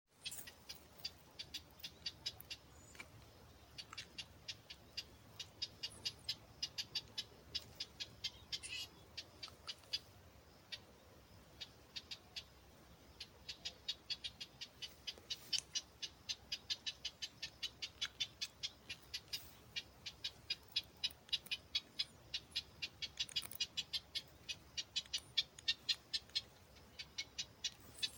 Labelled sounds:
Western Olivaceous Warbler (Iduna opaca)
- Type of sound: alarm call
- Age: adult
- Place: Laguna de Fuente de Piedra (Málaga), Spain
- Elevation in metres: 420
- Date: 2022-07-13 07:30